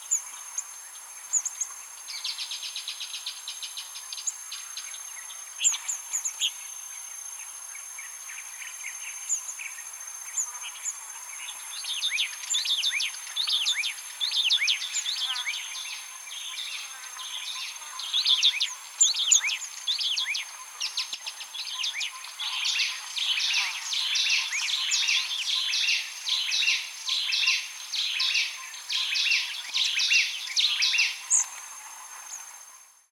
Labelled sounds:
Chubb's Cisticola (Cisticola chubbi)